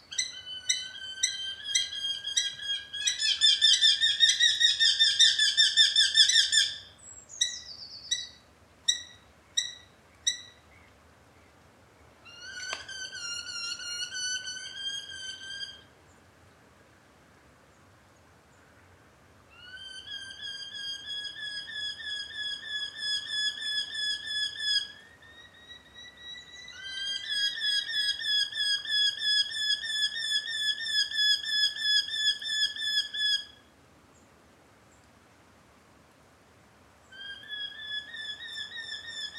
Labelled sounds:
Eurasian Hobby (Falco subbuteo)